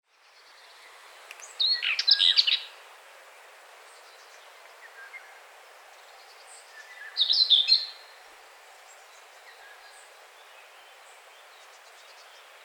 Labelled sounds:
Common Whitethroat (Curruca communis)
- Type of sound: song
- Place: Gmina Iłowo-Osada (near Iłowo-Osada), Działdowo County, Warmian-Masurian Voivodeship, Poland
- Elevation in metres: 140
- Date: 2014-06-14 05:00